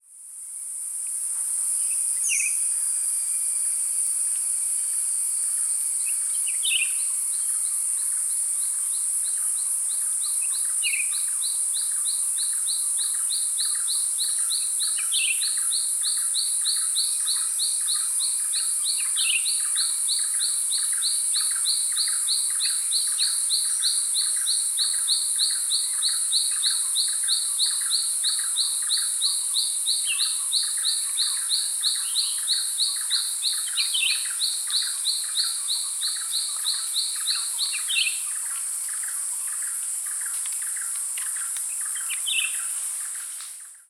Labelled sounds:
Blue-winged Leafbird (Chloropsis moluccensis)
- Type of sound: call, subsong
- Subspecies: auropectus
- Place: Bokor National Park, road up to top, Kampot Province, Cambodia
- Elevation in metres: 750
- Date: 2023-02-07 09:00